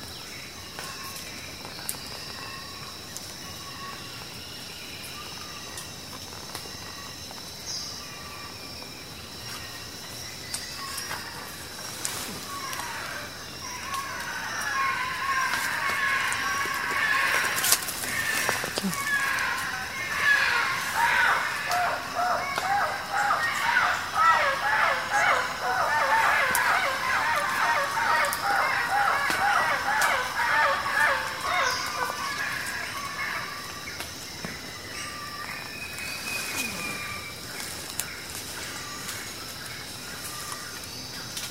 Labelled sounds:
Red-throated Caracara (Ibycter americanus)
- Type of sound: call